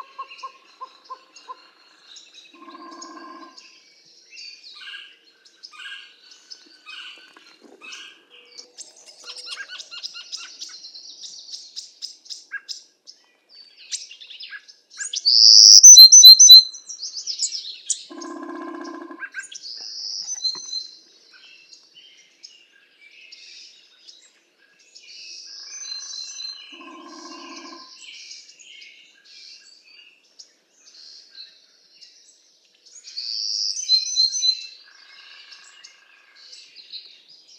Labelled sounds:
Greater Roadrunner (Geococcyx californianus)
- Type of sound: female song